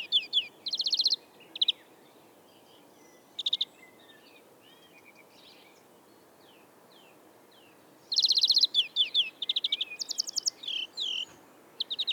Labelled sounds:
European Greenfinch (Chloris chloris)
- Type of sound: song